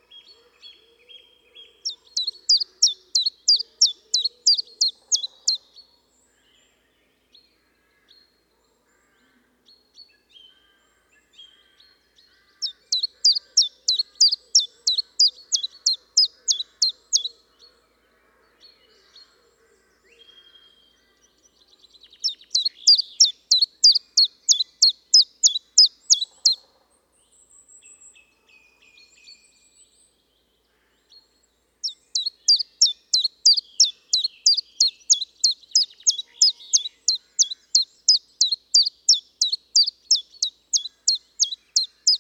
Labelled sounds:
Common Chiffchaff (Phylloscopus collybita)
- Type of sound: song